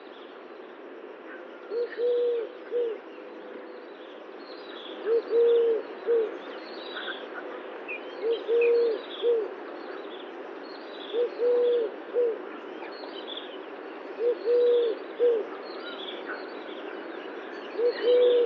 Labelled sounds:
Eurasian Collared Dove (Streptopelia decaocto)
- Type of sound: song
- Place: San Tin Fishponds, New Territories, Hong Kong, China
- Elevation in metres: 10
- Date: 2020-05-13 09:00
- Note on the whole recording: Fish pond area. Normalised, 10dB NR, 12dB HP 500Hz, 24dB LP 3kHz